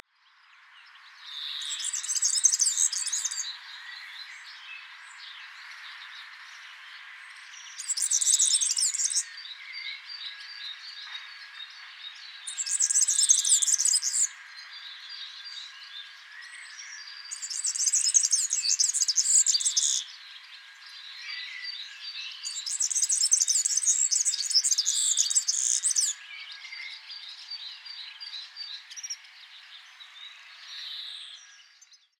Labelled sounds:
European Serin (Serinus serinus)
- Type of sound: song
- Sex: male
- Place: Näsby, Mörbylånga Municipality, Kalmar län, Sweden
- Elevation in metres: 10
- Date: 2023-05-09 11:40